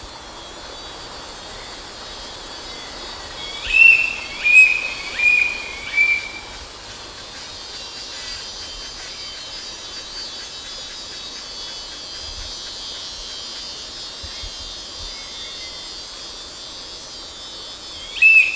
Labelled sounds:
Uniform Woodcreeper (Hylexetastes uniformis)
- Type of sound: call
- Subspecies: uniformis
- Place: Noel Kempff Mercado National Park, Huanchaca Dos, Bolivia
- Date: 2002-11-17 05:20
- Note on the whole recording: Perch height 30 m. Distance to mike: 40 m. Response to playback. Bird approached on playback. series of 4-5 note calls. Habitat: Evergreen lowland forest, Gallery forest. Ref: NKM08B467